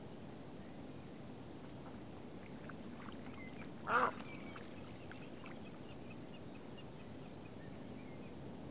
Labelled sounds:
Little Egret (Egretta garzetta)
- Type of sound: call
- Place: Ballyvoge, Cork, County Cork, Ireland
- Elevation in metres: 50
- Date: 2022-03-25 06:30